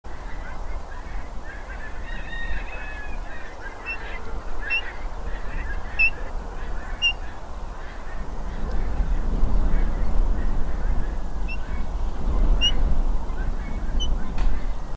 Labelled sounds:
Black-winged Kite (Elanus caeruleus)
- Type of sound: call, flight call
- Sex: female, male
- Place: espartinas, sevilla, andalucía, Spain
- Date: 2017-01-07